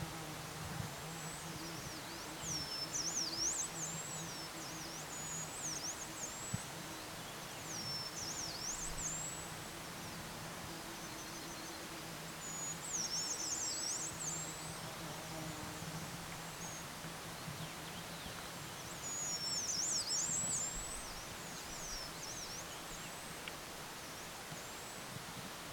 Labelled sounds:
Yellow-browed Warbler (Phylloscopus inornatus)
- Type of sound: song